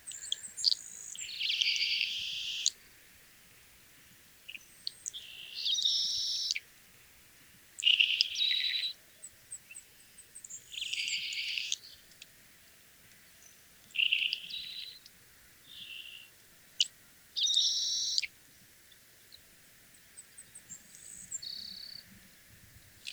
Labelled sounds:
Saltmarsh Sparrow (Ammospiza caudacuta)
- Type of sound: song